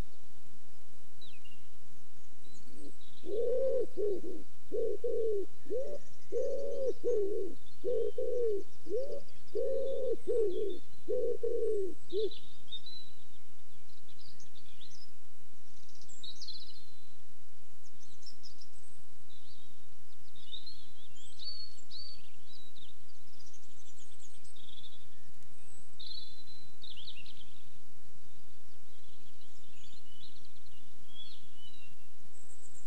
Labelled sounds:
Common Wood Pigeon (Columba palumbus)
- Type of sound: song